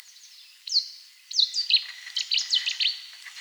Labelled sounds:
Cetti's Warbler (Cettia cetti)
- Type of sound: song
- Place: Les Bréviaires, Yvelines, Île-de-France, France
- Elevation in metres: 170
- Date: 2019-03-30 07:00